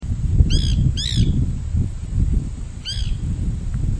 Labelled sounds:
White Woodpecker (Melanerpes candidus)
- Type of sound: call
- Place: Banhado do Maçarico region, Rio Grande, Rio Grande do Sul, Brazil
- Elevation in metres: 2
- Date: 2011-07-11 13:00
- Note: After playback; near eucalyptus grove in wetland-grassland mosaic